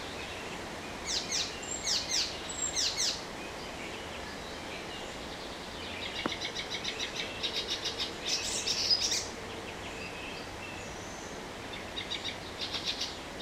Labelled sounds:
Icterine Warbler (Hippolais icterina)